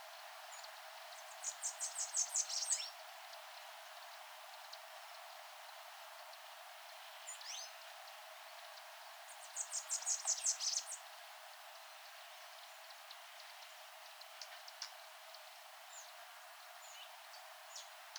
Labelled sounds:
Bananaquit (Coereba flaveola)
- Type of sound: song